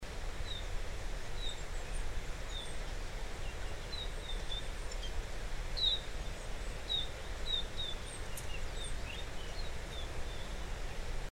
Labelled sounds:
Eurasian Siskin (Spinus spinus)
- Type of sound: flight call
- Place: Ireland, Kingscourt, County Cavan
- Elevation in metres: 60
- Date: 2021-12-05 07:30
- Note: -Siskin flight call -Passive/unattended recording using the Sony A10 + Clippy EM272 mics